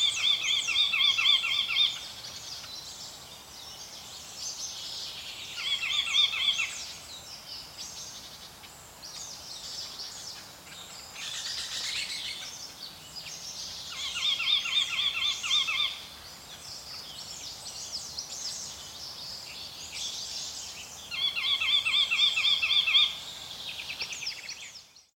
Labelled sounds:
Algerian Nuthatch (Sitta ledanti)
- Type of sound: call